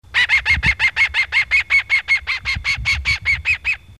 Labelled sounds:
Black-chested Buzzard-Eagle (Geranoaetus melanoleucus)
- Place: Patrocínio, Minas Gerais state, Brazil
- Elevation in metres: 900
- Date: 2007-07-14 16:00
- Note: a male near the nest